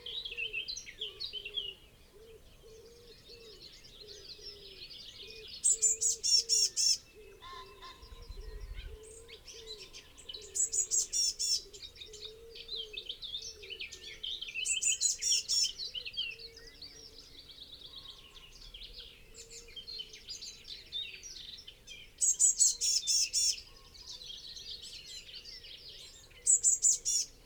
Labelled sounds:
Eurasian Blue Tit (Cyanistes caeruleus)
- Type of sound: call